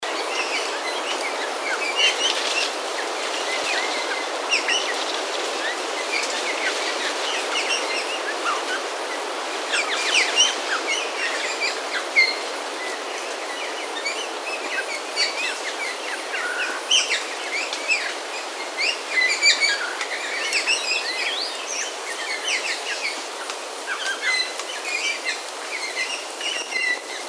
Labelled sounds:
White-cheeked Laughingthrush (Pterorhinus vassali)
- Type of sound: call
- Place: east of Ho Tuyen Lam Lake, Dalat Plateau, Lam Ha District, Lâm Đồng, Vietnam
- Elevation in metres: 1600
- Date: 2014-03-10 14:33
- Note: Quiet calls of a small feeding flock